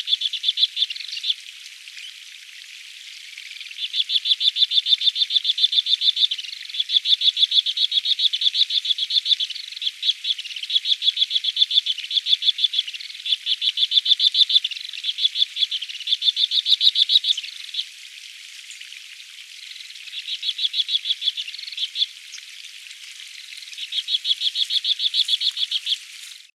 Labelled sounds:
Rufous-banded Miner (Geositta rufipennis)
- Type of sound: song